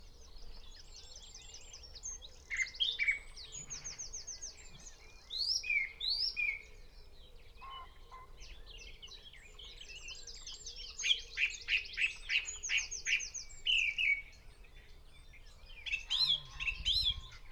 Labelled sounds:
Song Thrush (Turdus philomelos)
- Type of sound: song
- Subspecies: clarkei
- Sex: male
- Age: adult
- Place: Ryedale District, (near West Lutton), North Yorkshire, England, United Kingdom
- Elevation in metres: 100
- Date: 2020-04-16 06:31
- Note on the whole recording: Song thrush song ... xlr mics in a SASS to Zoom H5 ... not filtered ... background noise ... SASS unit wedged into the crook of a tree ... taken from extended recording